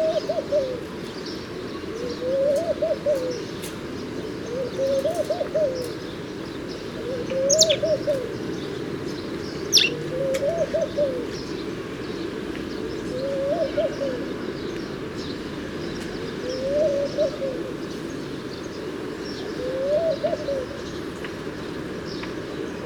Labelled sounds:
Laughing Dove (Spilopelia senegalensis)
- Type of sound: song